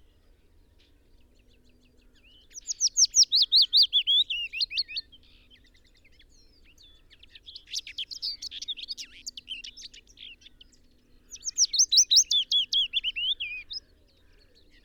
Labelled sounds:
Willow Warbler (Phylloscopus trochilus)
- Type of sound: song